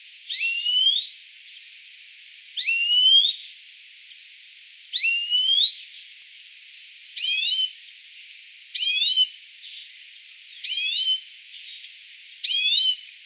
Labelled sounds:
European Greenfinch (Chloris chloris)